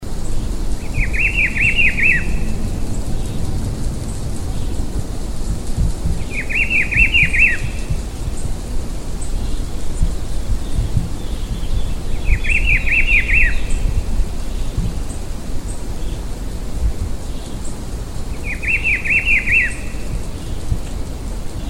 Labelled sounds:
Rufous-browed Peppershrike (Cyclarhis gujanensis)
- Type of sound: song
- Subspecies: ochrocephala
- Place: Parque Anhanguera, São Paulo - SP, Brazil
- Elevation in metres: 800
- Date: 2010-10-20 12:00